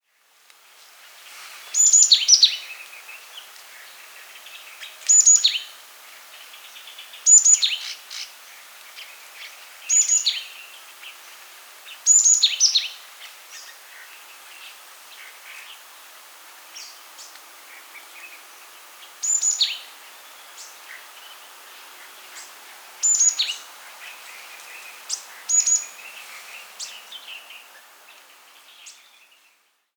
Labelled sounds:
Japanese Tit (Parus minor)
- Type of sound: song
- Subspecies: nubicolus
- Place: Khob Dong Viewpoint Trail, Doi Angkhang, Chiang Mai, Thailand
- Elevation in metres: 1700
- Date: 2016-12-25 09:31